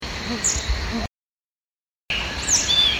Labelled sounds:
Tawny-breasted Myiobius (Myiobius villosus)
- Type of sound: call
- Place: Serranías Beu & Chepete, Pilón Lajas Biosphere R., La Paz, Bolivia
- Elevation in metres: 750
- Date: 1998-09-12 8:20
- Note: Same bird. At 1200 - 1300 m